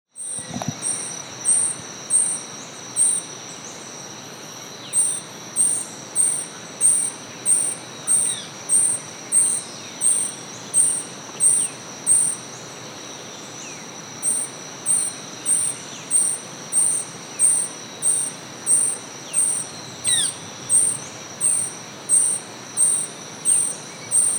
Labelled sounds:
Blue-chinned Sapphire (Chlorestes notata)
- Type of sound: song
- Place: Asa Wright Nature Centre, Trinidad & Tobago
- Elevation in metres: 280
- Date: 2019-02-21 07:00